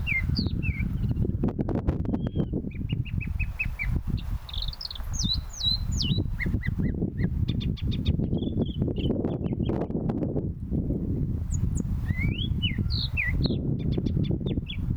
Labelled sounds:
Chestnut-vented Warbler (Curruca subcoerulea)
- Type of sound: song